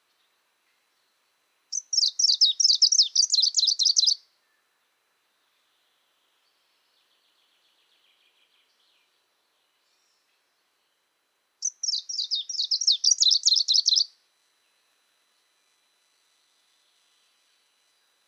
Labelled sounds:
Greenish Warbler (Phylloscopus trochiloides)
- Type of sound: song